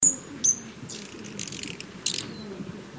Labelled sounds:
Green-backed Firecrown (Sephanoides sephaniodes)
- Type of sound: call
- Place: Altos de Lircay NP, Chile
- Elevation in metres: 1200
- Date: 2015-04-21 09:30